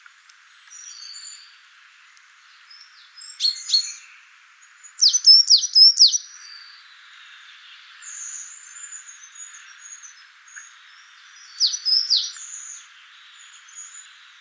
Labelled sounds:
Coal Tit (Periparus ater)